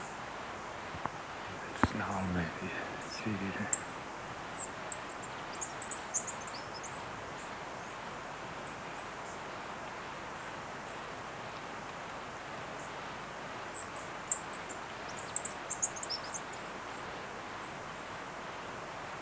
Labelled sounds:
White-browed Hemispingus (Kleinothraupis auricularis)
- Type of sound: call